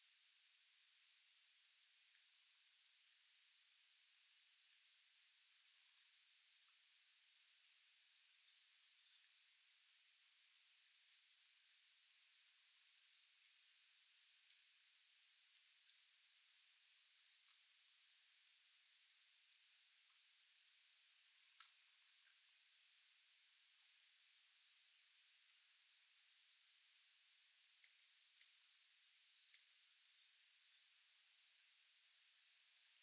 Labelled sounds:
Hazel Grouse (Tetrastes bonasia)
- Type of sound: song